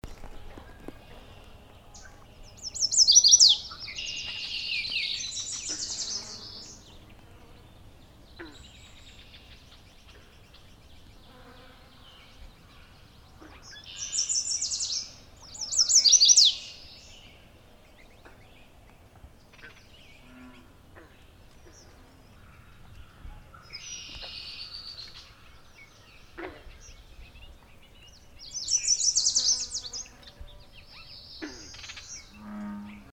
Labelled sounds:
Chestnut-sided Warbler (Setophaga pensylvanica)
- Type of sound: song
- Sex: male
- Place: Finger Lakes National Forest, New York, United States
- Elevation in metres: 550
- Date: 2018-06-16 08:30